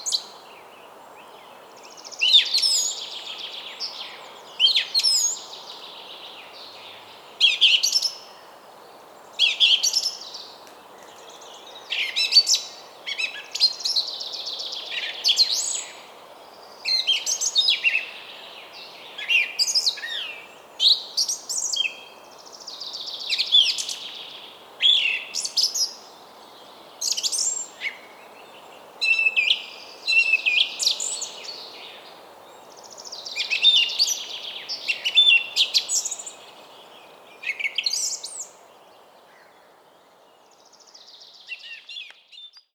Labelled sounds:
Song Thrush (Turdus philomelos)
- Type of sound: song